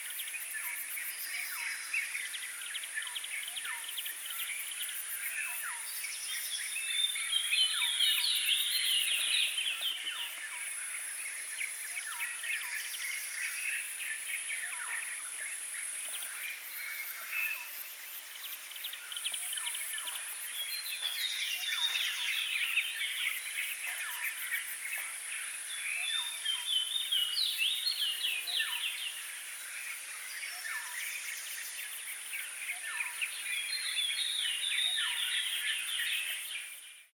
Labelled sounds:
Green White-eye (Zosterops stuhlmanni)
- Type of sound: song